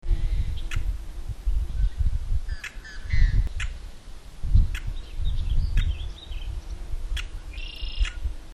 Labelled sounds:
Yellow-headed Blackbird (Xanthocephalus xanthocephalus)
- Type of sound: call, song
- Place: Little Green Lake, Cariboo, British Columbia, Canada
- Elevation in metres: 1300
- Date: 2010-06-18 12:34